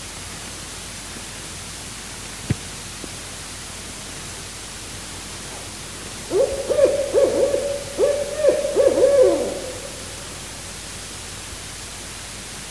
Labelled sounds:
Barred Owl (Strix varia)
- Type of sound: song